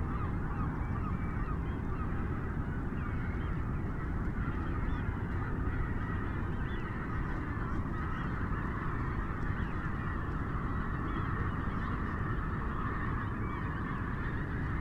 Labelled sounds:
Pink-footed Goose (Anser brachyrhynchus)